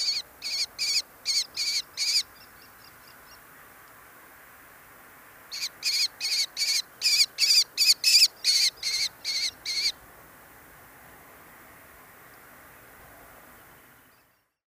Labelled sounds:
American Kestrel (Falco sparverius)